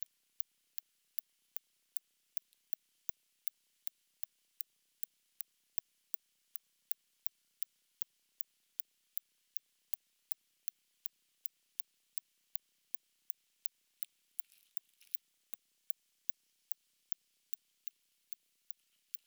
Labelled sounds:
Cyrtaspis scutata
- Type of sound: calling song